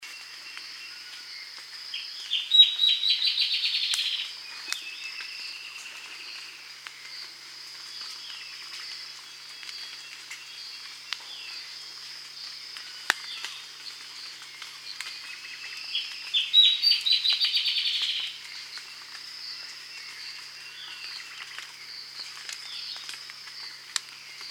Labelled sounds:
Striated Antbird (Drymophila devillei)
- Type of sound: song
- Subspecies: subochracea
- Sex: male
- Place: Cristalino Jungle Lodge, MT, Brazil
- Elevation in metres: 260
- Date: 2000-09-13 06:26
- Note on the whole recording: terra firme forest with bamboo - 2 cuts, natural and after playback